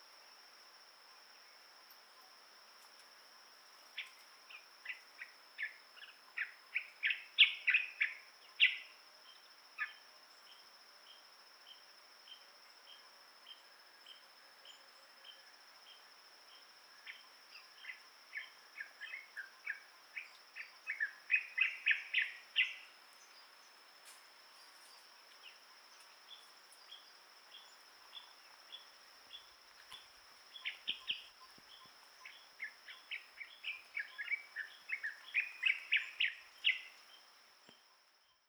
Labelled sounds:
Yellow-whiskered Greenbul (Eurillas latirostris)
- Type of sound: song